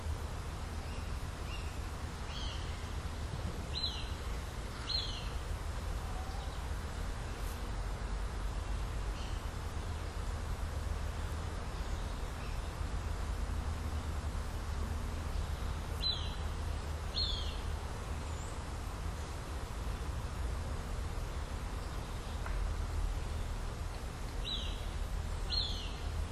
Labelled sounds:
Cooper's Hawk (Accipiter cooperii)
- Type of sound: begging call
- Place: My old yard, Croton, New York, United States
- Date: 2010-07-15 12:30